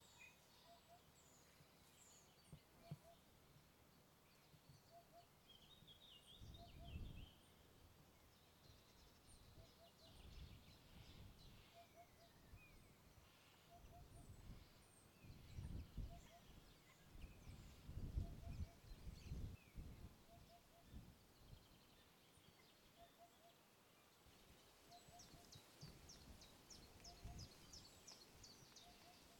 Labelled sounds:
Eurasian Hoopoe (Upupa epops)
- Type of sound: song
- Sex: male
- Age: adult
- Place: Coudray, Mayenne, Pays de la Loire, France
- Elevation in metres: 70
- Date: 2020-04-23 14:30